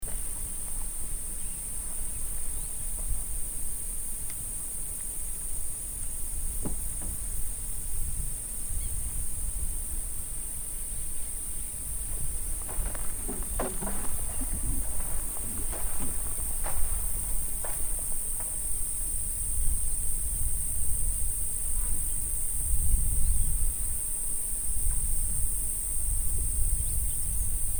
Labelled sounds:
Ibera Seedeater (Sporophila digiacomoi)
- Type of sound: song
- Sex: male
- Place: Estancia La Clarita, Ruta 40 entre 41 y 42, Galarza, Corrientes, Argentina
- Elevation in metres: 80
- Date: 2011-11-29 12:00
- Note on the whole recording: Ind. 19 y 20b Sporophila digiacomoi sp. nov. (Lopez-Lanus 2015). BLL 336-007. Corte original total (especimen acustico para estudio)